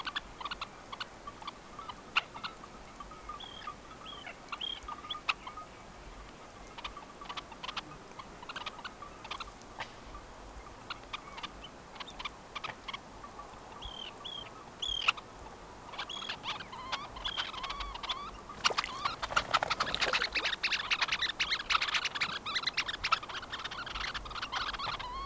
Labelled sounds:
Red-necked Phalarope (Phalaropus lobatus)
- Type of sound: call, flight call
- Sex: female, male
- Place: Vadso, Vadsø, Finnmark, Norway
- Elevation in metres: 30
- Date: 2015-07-03 21:00